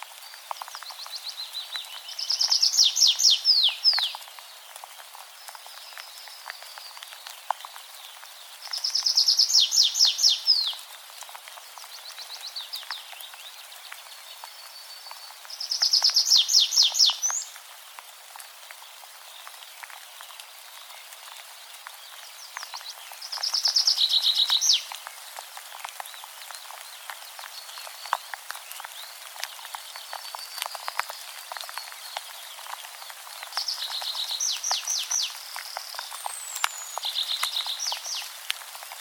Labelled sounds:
Tree Pipit (Anthus trivialis)
- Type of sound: song